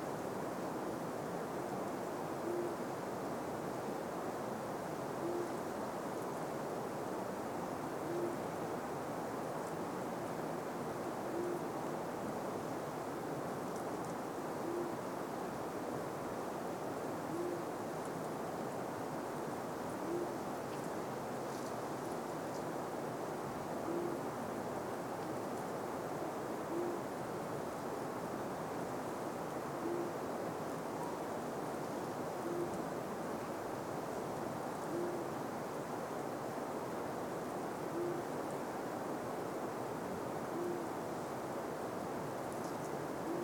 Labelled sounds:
Long-eared Owl (Asio otus)
- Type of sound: song